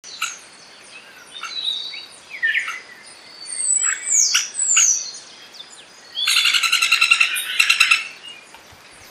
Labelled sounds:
Saffron Toucanet (Pteroglossus bailloni)
- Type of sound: flight call
- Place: Vila residencial usina GPS Copel, Antonina, Paraná, Brazil
- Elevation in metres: 130
- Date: 2017-11-06 07:10